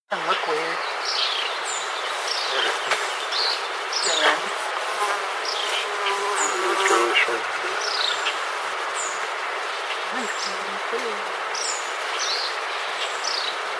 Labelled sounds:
House Wren (Troglodytes aedon)
- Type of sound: call
- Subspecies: brunneicollis
- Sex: male
- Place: Mesa El Campanero, Yécora, Sonora, Mexico
- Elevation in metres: 2100
- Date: 2015-08-14 08:00
- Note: Other call notes heard in background possibly warbler, junco, or Empidonax species. Amplification, low and high pass filters used in Audacity